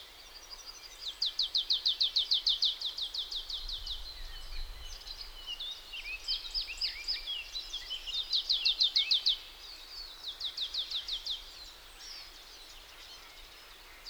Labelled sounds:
Marsh Tit (Poecile palustris)